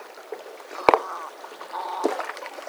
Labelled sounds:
Sooty Shearwater (Ardenna grisea)
- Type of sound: call
- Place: Baie d'Audierne, France
- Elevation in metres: 0
- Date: 2023-09-03 13:00
- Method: in the hand
- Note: I presumed that could be a Sooty shearwater, chased by a Great shearwater in front of us. Any comments ?